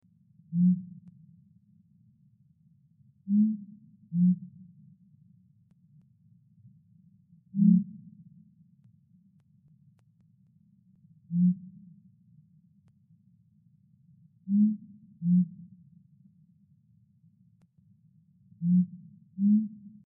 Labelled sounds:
Pel's Fishing Owl (Scotopelia peli)
- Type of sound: call
- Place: North Kafue, Zambia
- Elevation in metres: 1000
- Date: 2010-07-12 6:00